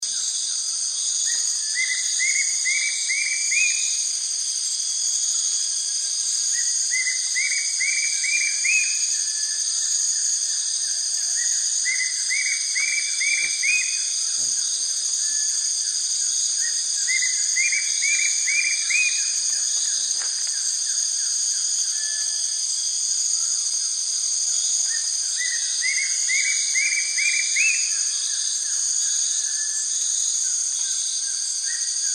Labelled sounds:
Bright-rumped Attila (Attila spadiceus)
- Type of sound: song
- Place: Reserva Extrativista Alto Juruá. Pedra Pintada, Brazil
- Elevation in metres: 240
- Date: 1999-09-17 17:30